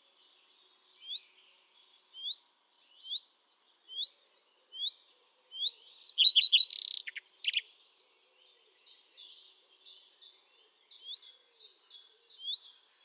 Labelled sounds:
Common Redstart (Phoenicurus phoenicurus)
- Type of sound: song